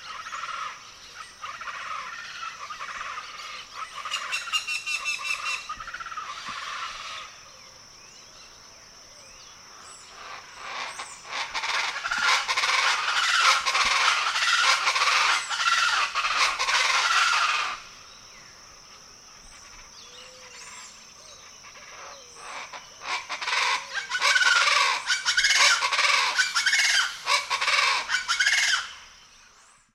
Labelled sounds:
White-bellied Chachalaca (Ortalis leucogastra)
- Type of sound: call